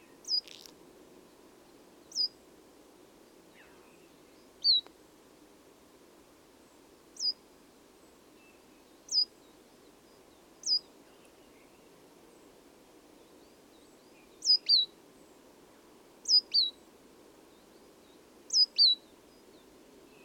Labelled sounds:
Coal Tit (Periparus ater)
- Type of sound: call